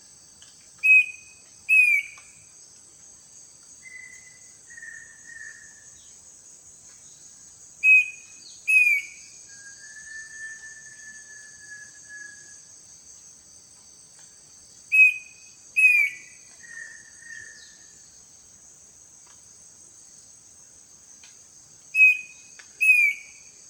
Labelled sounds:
Chestnut-backed Antbird (Poliocrania exsul)
- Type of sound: song